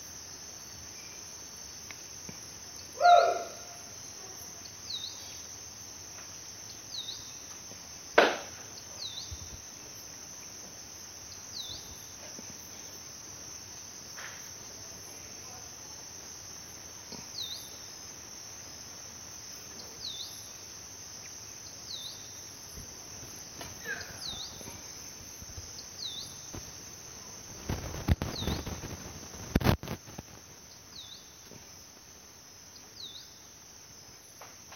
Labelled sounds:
Spot-tailed Nightjar (Hydropsalis maculicaudus)
- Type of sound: call